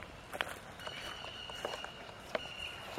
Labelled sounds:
Black-rumped Flameback (Dinopium benghalense)
- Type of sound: call, flight call
- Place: Durgapur, Bardhaman, West Bengal, India
- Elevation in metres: 110
- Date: 2014-04-01 7:06